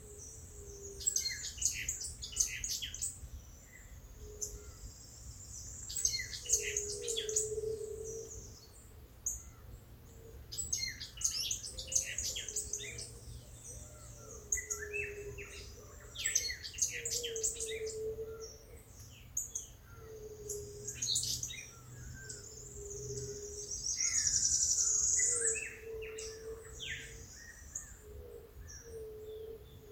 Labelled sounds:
Green-chinned Euphonia (Euphonia chalybea)
- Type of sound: song
- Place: Horto Botânico Irmão Teodoro Luis, Capão do Leão, Rio Grande do Sul, Brazil
- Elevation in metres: 20
- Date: 2019-10-08 09:00